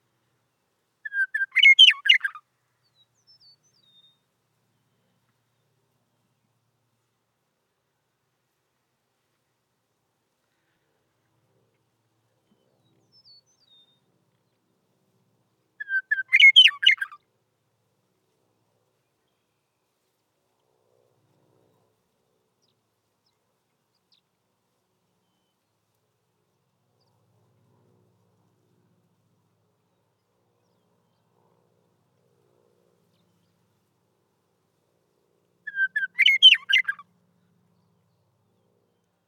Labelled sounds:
Western Meadowlark (Sturnella neglecta)
- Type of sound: song